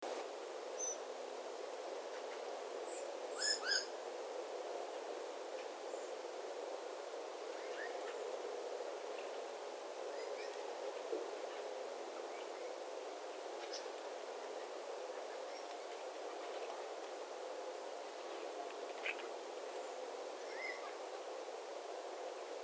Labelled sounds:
Fieldfare (Turdus pilaris)
- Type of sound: call
- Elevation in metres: 500
- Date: 2016-10-28 12:00